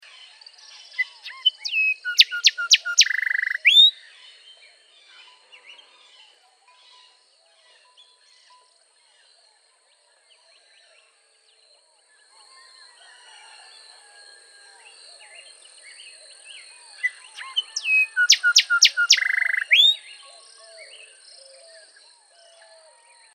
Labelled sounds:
Sinaloa Wren (Thryophilus sinaloa)
- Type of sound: song
- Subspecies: cinereus
- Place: Las Cabras, Álamos, Sonora, Mexico
- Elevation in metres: 300
- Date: 2019-07-24 06:27